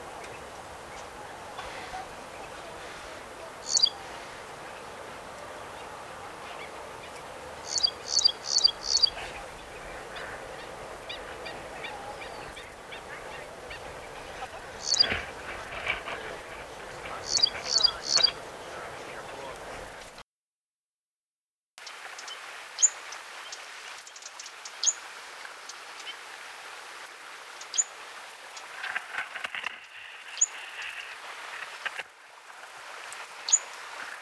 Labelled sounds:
Graceful Prinia (Prinia gracilis)